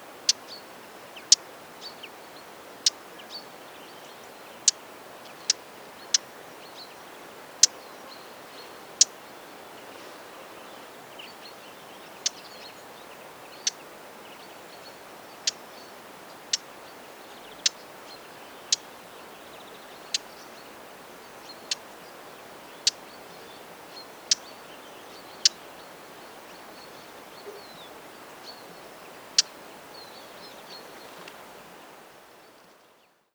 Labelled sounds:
Lesser Whitethroat (Curruca curruca)
- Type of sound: call